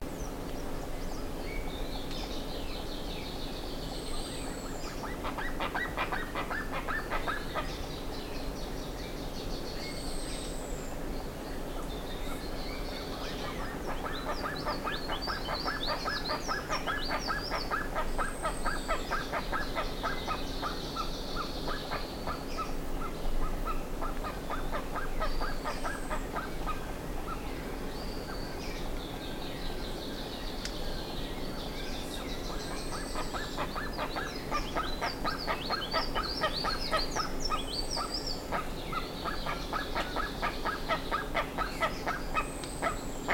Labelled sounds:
Andean Guan (Penelope montagnii)
- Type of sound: call
- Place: PNN Chingaza, San Fransisco, La Calera, Cundinamarca, Colombia
- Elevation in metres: 2970
- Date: 2003-11-20